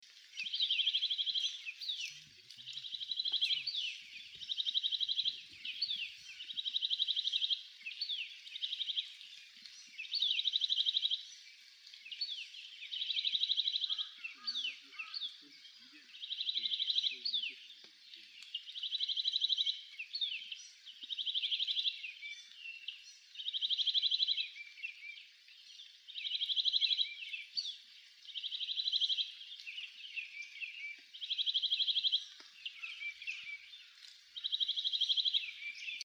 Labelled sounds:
Long-tailed Minivet (Pericrocotus ethologus)
- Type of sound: imitation, song
- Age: adult
- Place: Hubei Province Shen Nongjia NR, China
- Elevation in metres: 2000
- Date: 2021-05-13 16:30